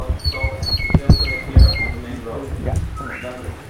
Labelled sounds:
Scrub Blackbird (Dives warczewiczi)
- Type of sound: call, song
- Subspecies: warczewiczi
- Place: Reserva Jorupe, Urraca Lodge and surroundings, Macara, Loja, Ecuador
- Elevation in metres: 650
- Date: 2020-02-08 17:43